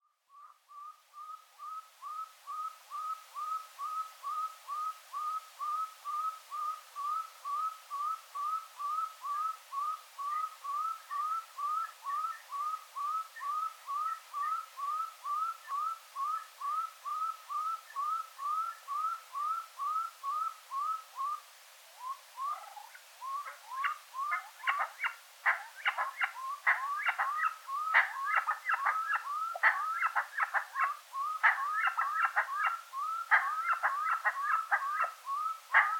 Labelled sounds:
Fiery-necked Nightjar (Caprimulgus pectoralis)
- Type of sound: call
- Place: JB Marks Local Municipality (near Buffelsvallei), Southern DC, North West, South Africa
- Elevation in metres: 1500
- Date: 2021-06-13 06:30
- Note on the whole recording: Calling from well wooded area against tall hill